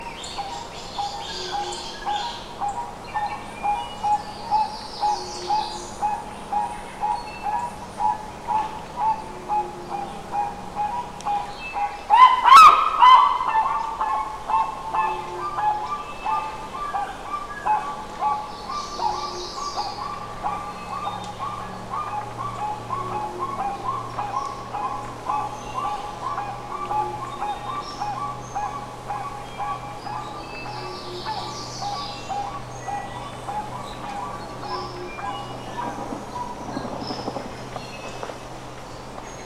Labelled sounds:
Crested Guan (Penelope purpurascens)
- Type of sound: call
- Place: Valle Nacional road, Oaxaca, Mexico
- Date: 2003-04-16 11:00
- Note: ID certainty 100%. (Archiv. tape 168 side B track 17 seq. B)